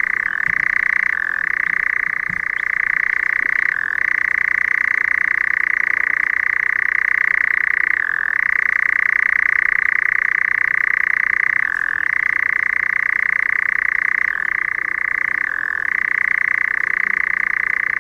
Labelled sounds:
European Nightjar (Caprimulgus europaeus)
- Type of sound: song